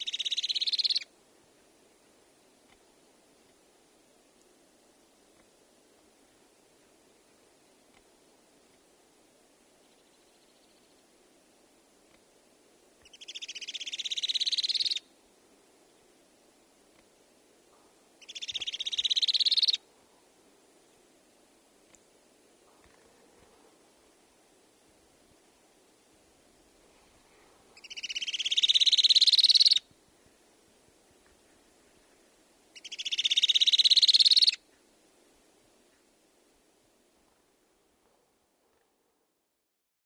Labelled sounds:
Cordilleran Canastero (Asthenes modesta)
- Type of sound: song